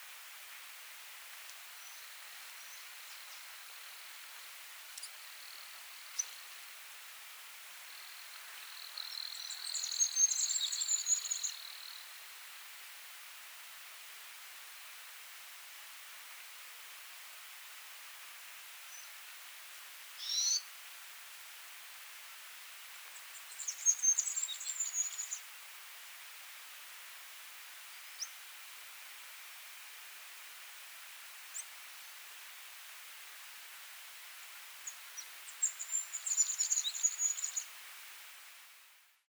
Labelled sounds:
Masked Flowerpiercer (Diglossa cyanea)